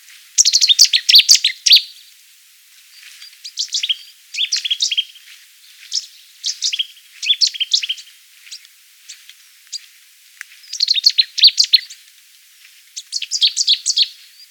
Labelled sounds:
Cetti's Warbler (Cettia cetti)
- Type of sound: call
- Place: Marais de Remoules (Camargue), Arles, Bouches-du-Rhone, France
- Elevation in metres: 0
- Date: 2017-02-26 08:00